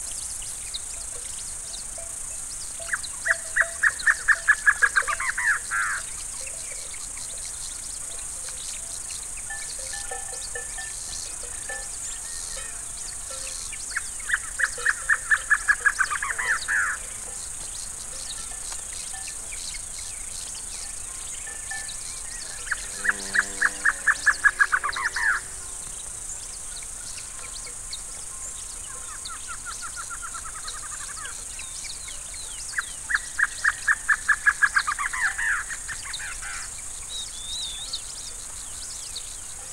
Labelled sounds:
Silvery-cheeked Antshrike (Sakesphorus cristatus)
- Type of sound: song
- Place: Canudos, Bahia, Brazil
- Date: 2004-01-25 17:00
- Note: ID certainty 100%. (Archiv. tape 301 side B track 19 seq. A)